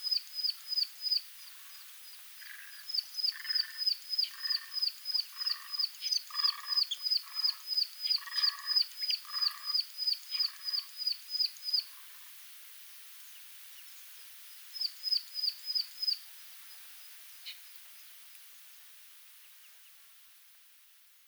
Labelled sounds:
River Prinia (Prinia fluviatilis)
- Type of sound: song